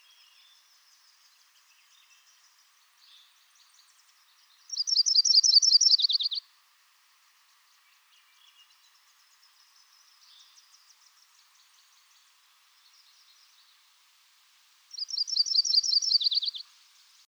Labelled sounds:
Myrtle Warbler (Setophaga coronata)
- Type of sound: song